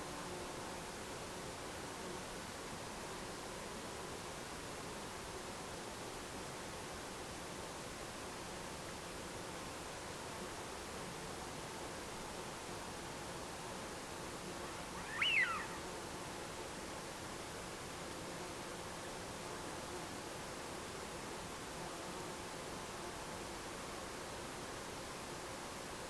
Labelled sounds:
Eurasian Wigeon (Mareca penelope)
- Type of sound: song